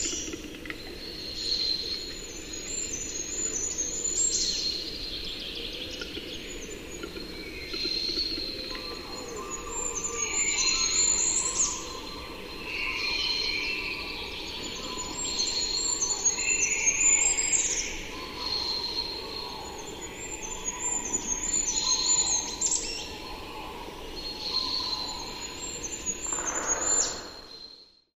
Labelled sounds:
Western Capercaillie (Tetrao urogallus)
- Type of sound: song